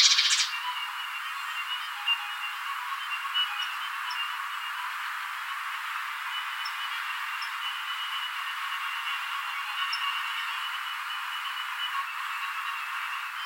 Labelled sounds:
Great Tit (Parus major)
- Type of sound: alarm call